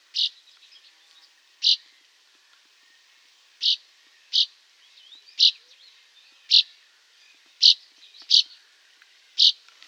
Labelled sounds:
Common Chaffinch (Fringilla coelebs)
- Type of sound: call
- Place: Tähtvere Parish, Tartu maakond, Estonia
- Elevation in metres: 30
- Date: 2020-07-04 21:00